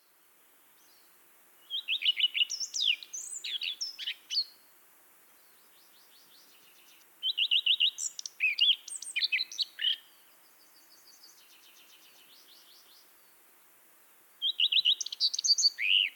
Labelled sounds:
Common Redstart (Phoenicurus phoenicurus)
- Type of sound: song
- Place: Great Britain, Loch Garten, Scotland, United Kingdom
- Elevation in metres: 240
- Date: 2019-05-12 06:00